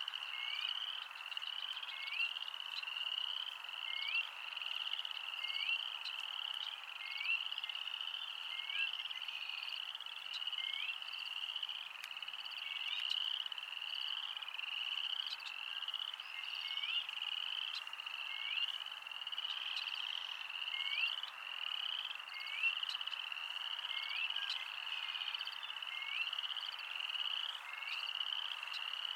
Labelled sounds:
Sora (Porzana carolina)
- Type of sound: song